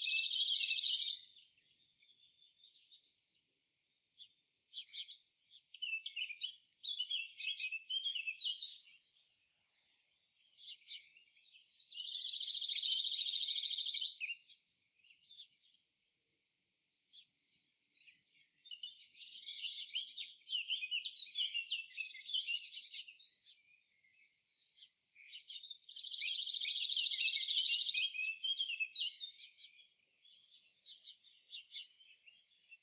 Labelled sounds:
Cirl Bunting (Emberiza cirlus)
- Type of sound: song